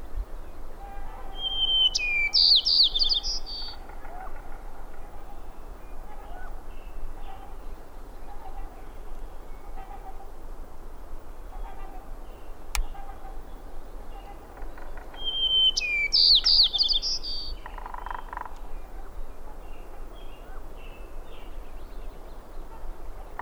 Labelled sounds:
White-crowned Sparrow (Zonotrichia leucophrys)
- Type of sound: song